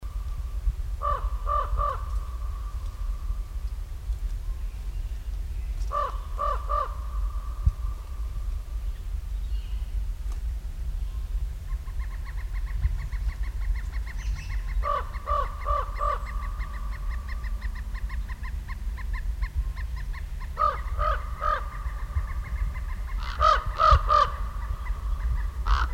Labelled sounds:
Northern Raven (Corvus corax)
- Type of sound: flight call
- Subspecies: principalis
- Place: British Columbia: Galley Bay, Desolation Sound, Canada
- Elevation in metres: 0
- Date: 2023-09-15 07:15